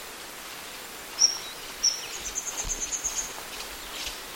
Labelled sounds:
Blue-cheeked Flowerpecker (Dicaeum maugei)
- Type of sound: call, song
- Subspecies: maugei
- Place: Wetar Island, Indonesia
- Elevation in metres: 190
- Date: 2014-10-12 08:30